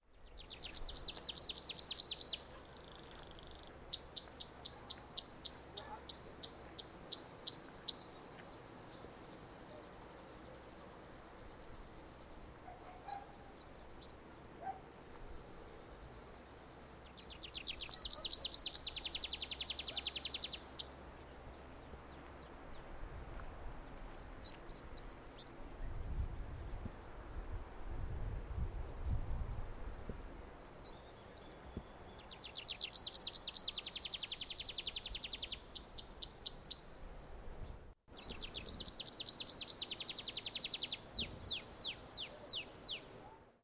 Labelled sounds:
Tree Pipit (Anthus trivialis)
- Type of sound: song
- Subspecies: haringtoni
- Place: Almaty, Karasay District, Almaty Province, Kazakhstan
- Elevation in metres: 2500
- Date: 2017-06-26 15:00
- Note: Bird singing from top of spruce by lakeside path. Intervals between last two song phrases shortened. Also Black-throated Accentor singing from lower in same spruce